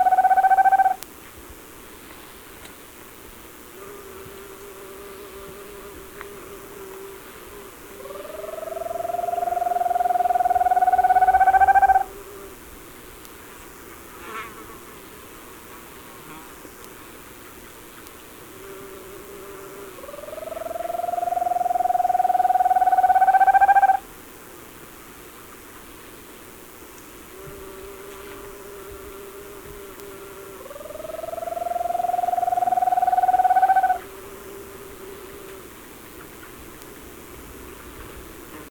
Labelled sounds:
Undulated Antpitta (Grallaria squamigera)
- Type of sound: song